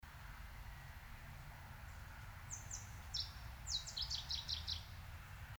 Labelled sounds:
Cetti's Warbler (Cettia cetti)
- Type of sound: song
- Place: Córdoba, Córdoba, Andalucía, Spain
- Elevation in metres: 90
- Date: 2018-01-01